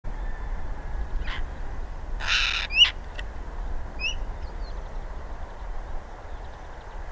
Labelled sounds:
Black-winged Kite (Elanus caeruleus)
- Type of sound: call, flight call
- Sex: female, male
- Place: espartinas, sevilla, andalucía, Spain
- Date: 2017-01-13